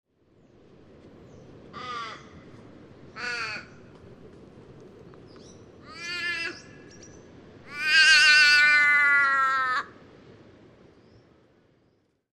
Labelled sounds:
Australian Raven (Corvus coronoides)
- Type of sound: call
- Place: Rottnest Campground, Rottnest Island, Australia
- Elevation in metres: 6
- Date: 2012-05-05 09:10